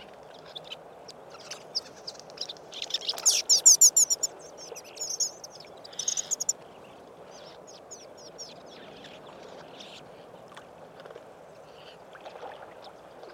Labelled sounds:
Brown-throated Martin (Riparia paludicola)
- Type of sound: flight call